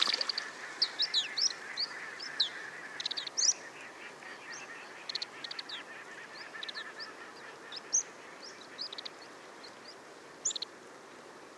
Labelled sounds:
Lapland Longspur (Calcarius lapponicus)
- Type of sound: call, flight call
- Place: Marck, Pas-de-Calais, Hauts-de-France, France
- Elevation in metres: 0
- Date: 2020-10-03 14:00